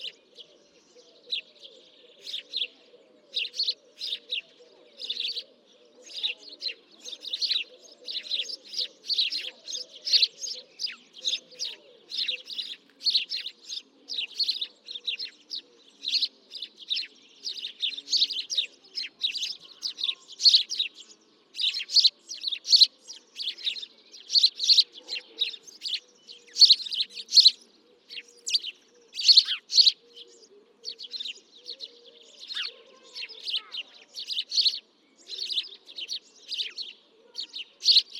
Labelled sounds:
House Sparrow (Passer domesticus)